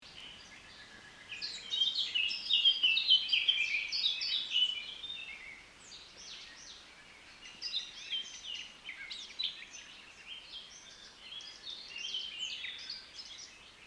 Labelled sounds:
Eurasian Blackcap (Sylvia atricapilla)
- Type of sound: song
- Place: Skedviken, Norrtälje, Uppland, Sweden
- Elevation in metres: 10
- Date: 2015-05-24 00:00
- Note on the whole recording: SNR 50dB(ISO/ITU) Obs på Artportalen